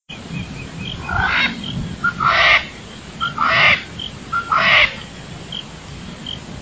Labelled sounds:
Double-spurred Spurfowl (Pternistis bicalcaratus)
- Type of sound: call
- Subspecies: ayesha
- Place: Sidi Yahya Zaer, Morocco
- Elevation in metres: 280
- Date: 2018-04-05 17:00